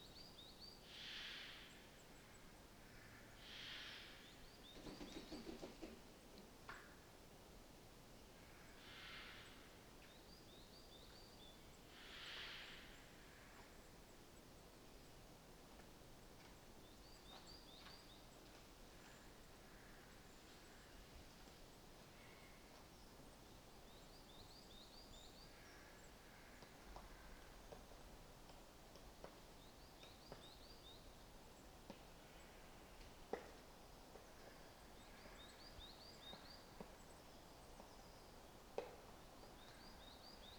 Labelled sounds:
Black Woodpecker (Dryocopus martius)